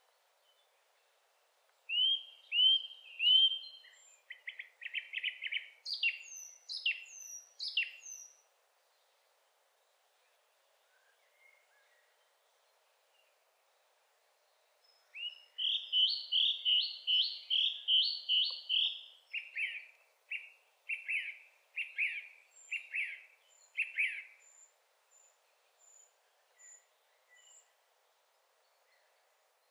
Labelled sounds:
Song Thrush (Turdus philomelos)
- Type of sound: song